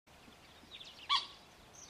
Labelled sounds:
Common Moorhen (Gallinula chloropus)
- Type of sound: call
- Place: brazo del este, sevilla, andalucía, Spain
- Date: 2015-10-10
- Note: La grabación fue obtenida por audiotrampeo, dejando el receptor colgado durante horas de un taray. El ecosistema consiste en zonas de cultivo de arrozal con su sistema de canales de riego rodeados de vegetación que en origen era eneal y carrizal pero está siendo sustituído por el taray a causa de la desecación y del sobrepastoreo del ganado. Además quedan algunas zonas esteparias aledañas a marismas y algunas regiones con almajo, pero cada vez son menos